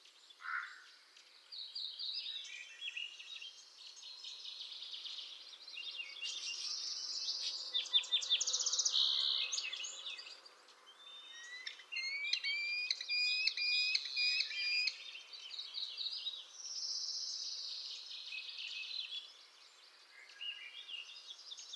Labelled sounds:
Merlin (Falco columbarius)
- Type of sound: call